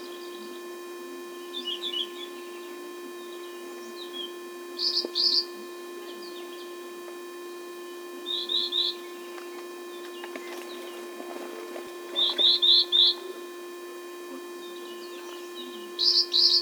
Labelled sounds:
Firethroat (Calliope pectardens)